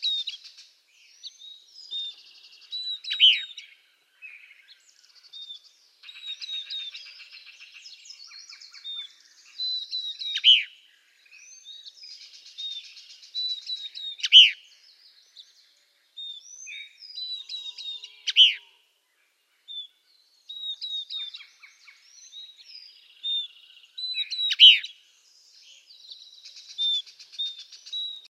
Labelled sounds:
Northern Beardless Tyrannulet (Camptostoma imberbe)
- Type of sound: dawn song